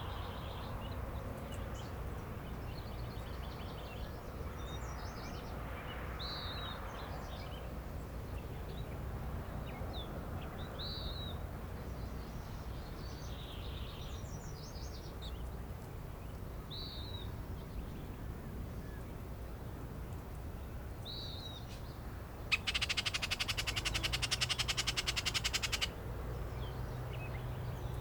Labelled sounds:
Bullock's Oriole (Icterus bullockii)
- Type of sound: call